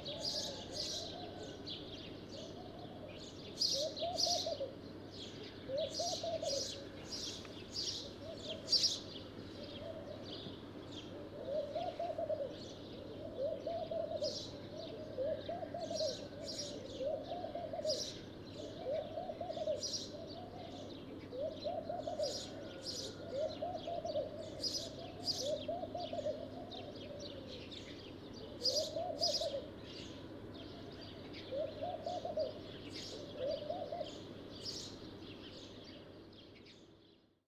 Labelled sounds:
Laughing Dove (Spilopelia senegalensis)
- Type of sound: song